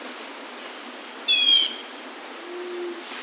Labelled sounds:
Orange-bellied Euphonia (Euphonia xanthogaster)
- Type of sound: call
- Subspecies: quitensis
- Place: Tandayapa Bird Lodge, Pichincha, Ecuador
- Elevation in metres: 2000
- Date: 2002-11-24 00:00